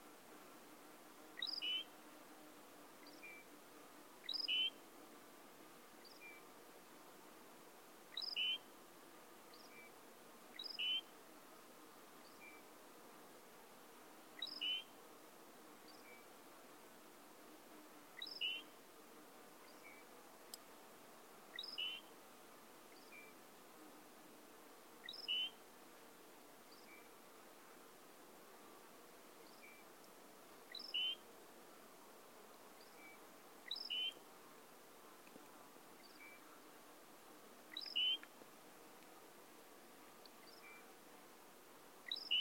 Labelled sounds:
Iberian Grey Shrike (Lanius meridionalis)
- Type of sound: song